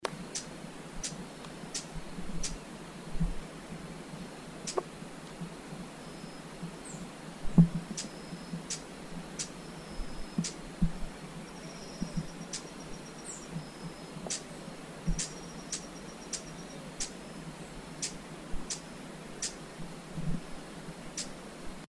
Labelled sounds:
White-throated Hummingbird (Leucochloris albicollis)
- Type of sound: flight call
- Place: FLONA da Ipanema, Ipero, Brazil
- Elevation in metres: 550
- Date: 2011-05-18 10:30